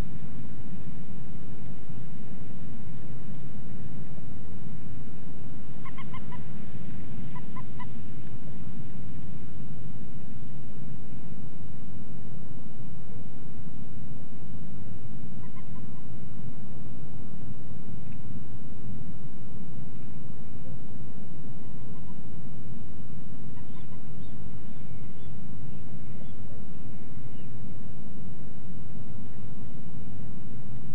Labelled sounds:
Common Moorhen (Gallinula chloropus)
- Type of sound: nocturnal flight call